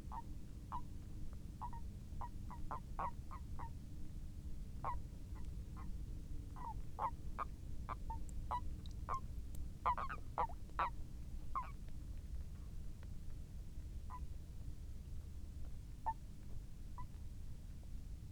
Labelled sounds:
Common Toad (Bufo bufo)
- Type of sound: advertisement call